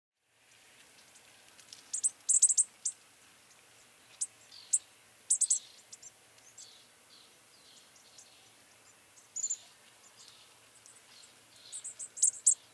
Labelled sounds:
American Bushtit (Psaltriparus minimus)
- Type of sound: call
- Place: Fort Rosecrans National Cemetery, San Diego, California, United States
- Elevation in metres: 100
- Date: 2018-10-20 10:05
- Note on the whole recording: about eight